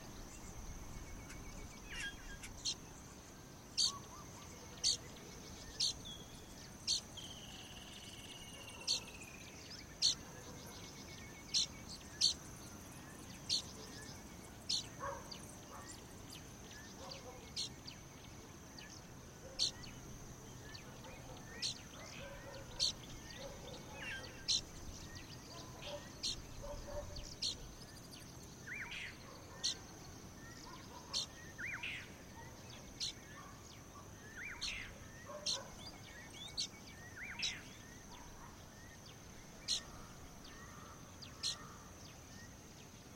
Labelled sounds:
Bronze Mannikin (Spermestes cucullata)
- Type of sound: call
- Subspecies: cucullata
- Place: Lake Victoria Serena Resort, Kyadondo, Mpigi, Central Region, Uganda
- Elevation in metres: 1200
- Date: 2012-12-18 07:30
- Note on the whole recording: Flock in grass at edge of hotel, about 300m from Lake Victoria shoreline